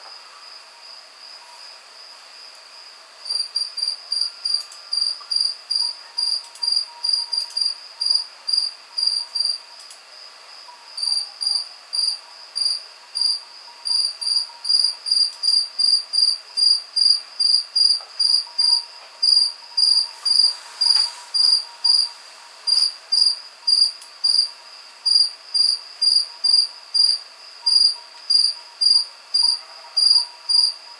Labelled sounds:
Field Cricket (Gryllus campestris)
- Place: Ervedal, Avis, Portalegre, Portugal
- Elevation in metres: 200
- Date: 2022-10-10